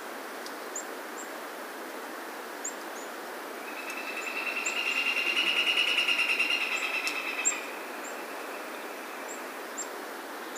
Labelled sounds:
Northern Flicker (Colaptes auratus)